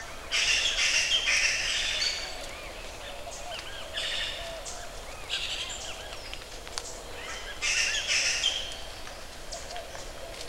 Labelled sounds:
Mexican Cacique (Cassiculus melanicterus)
- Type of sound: call
- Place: Singayta, San Blas, Nayarit, Mexico
- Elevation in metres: 50
- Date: 2002-03-31 08:00
- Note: ID certainty 90%. (Archiv. tape 144 side B track 27 seq. A)